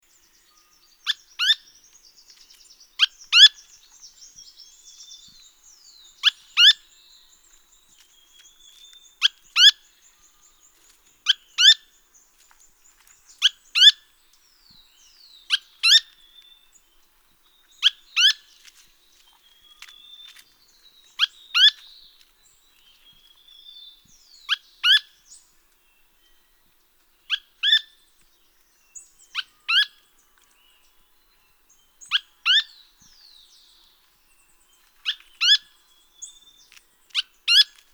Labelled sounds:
Azara's Spinetail (Synallaxis azarae)
- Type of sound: song
- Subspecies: infumata
- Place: Bosque Shollet, Villa Rica-Oxapampa Road, Pasco, Peru
- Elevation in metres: 2200
- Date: 2011-09-28 07:00
- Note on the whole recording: natural vocalization; song from one of a pair in roadside scrub